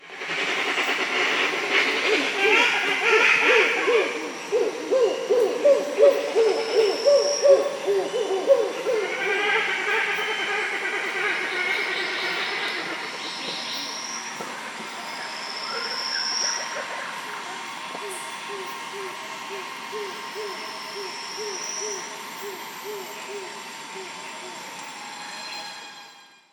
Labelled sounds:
White-crowned Hornbill (Berenicornis comatus)
- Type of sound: call, song
- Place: Trail to Krung Ching Waterfall, Khao Luang National Park, Thailand
- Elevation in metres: 300
- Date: 2016-04-20 18:30